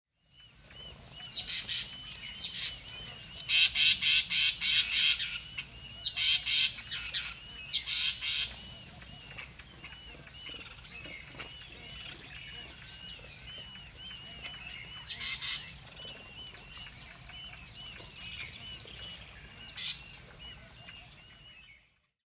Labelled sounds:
Southern Black Tit (Melaniparus niger)
- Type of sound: call
- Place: Manyeleti Game Reserve, South Africa
- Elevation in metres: 360
- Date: 2023-09-01 07:00